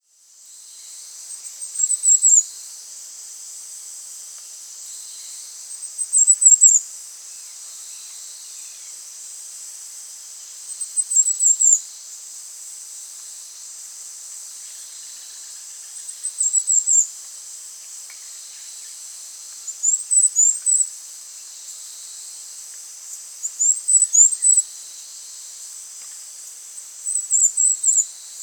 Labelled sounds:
Chestnut-crowned Warbler (Phylloscopus castaniceps)
- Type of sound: song
- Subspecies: castaniceps
- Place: Kalsee Eco-Lodge, Annapurna, Pokhara, Nepal
- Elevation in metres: 1900
- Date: 2023-10-28 15:07